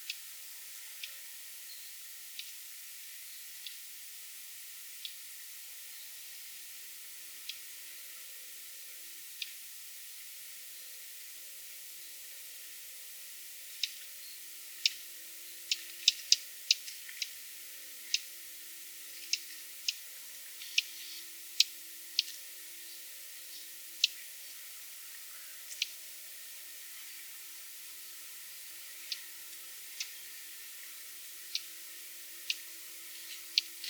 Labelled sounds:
Dusky Warbler (Phylloscopus fuscatus)